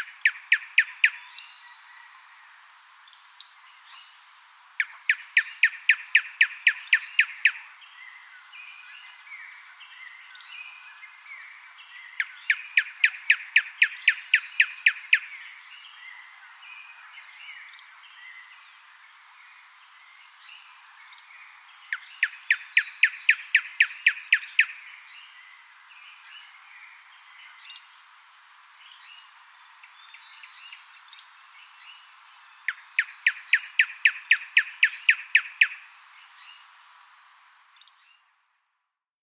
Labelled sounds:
Elegant Crescentchest (Melanopareia elegans)
- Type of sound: song